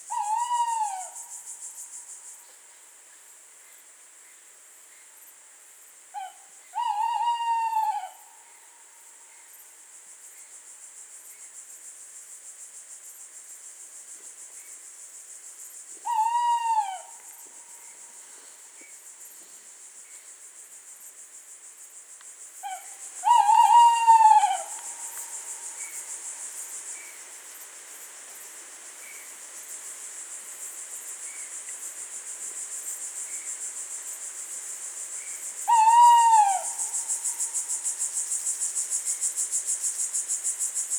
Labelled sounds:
Tawny Owl (Strix aluco)